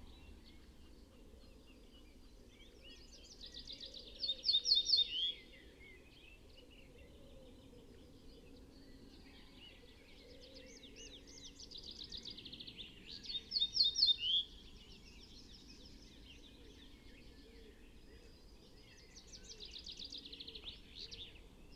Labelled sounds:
Ortolan Bunting (Emberiza hortulana)
- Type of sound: song